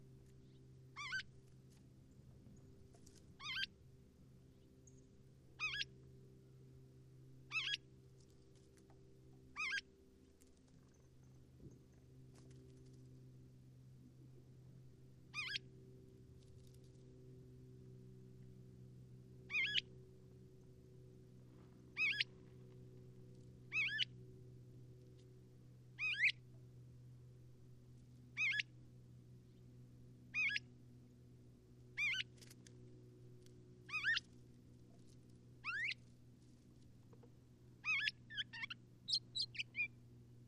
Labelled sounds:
LeConte's Thrasher (Toxostoma lecontei)
- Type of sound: call
- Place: Anza-Borrego Desert State Park, California, United States
- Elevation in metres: 250
- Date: 2008-01-08 10:00
- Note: A little song at end of cut